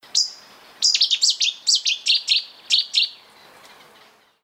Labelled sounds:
Cetti's Warbler (Cettia cetti)
- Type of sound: song
- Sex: male
- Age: adult
- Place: Mantova, Provincia di Mantova, Lombardia, Italy
- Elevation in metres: 20
- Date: 2019-05-04 11:30